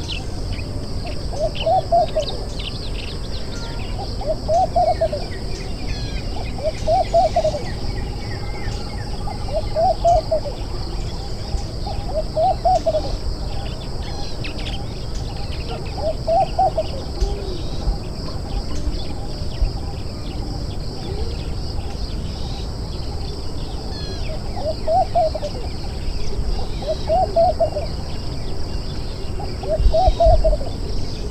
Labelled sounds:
Laughing Dove (Spilopelia senegalensis)
- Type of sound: call